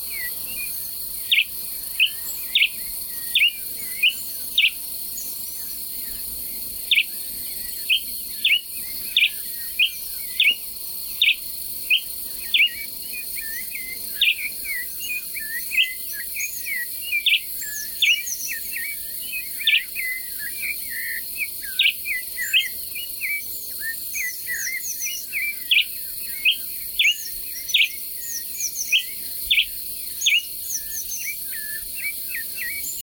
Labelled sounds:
Ruby-crowned Tanager (Tachyphonus coronatus)
- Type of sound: song